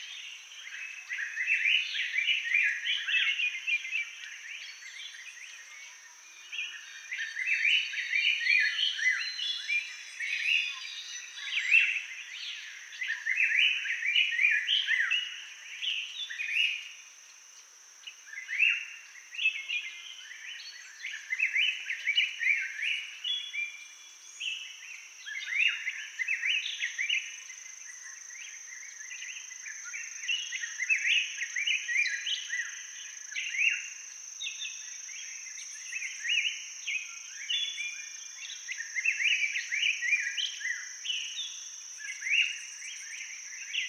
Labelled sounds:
Yellow Grosbeak (Pheucticus chrysopeplus)
- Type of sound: song